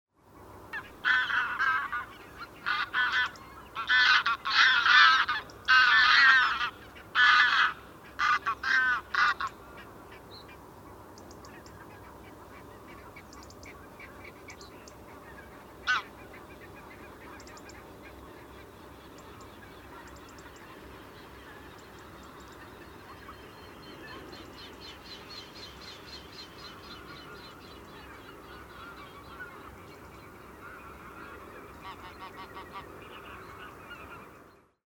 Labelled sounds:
Greylag Goose (Anser anser)
- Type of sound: call, flight call
- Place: Doelpolder, Doel, Oost-Vlaanderen, Belgium
- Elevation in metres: 0
- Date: 2020-11-23 09:00